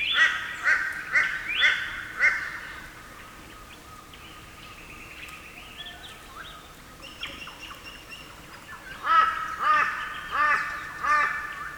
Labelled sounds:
Torresian Crow (Corvus orru)
- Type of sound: call